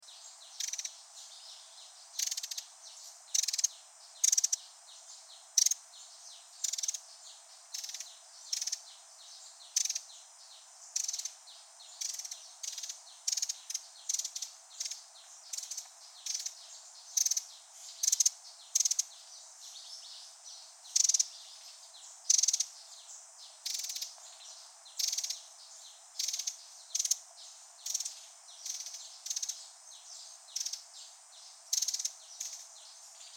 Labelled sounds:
White-breasted Wood Wren (Henicorhina leucosticta)
- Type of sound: alarm call
- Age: adult
- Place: La Esmeralda, Santa María Chimalapa, Oaxaca, Mexico
- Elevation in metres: 120
- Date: 2021-12-19 10:00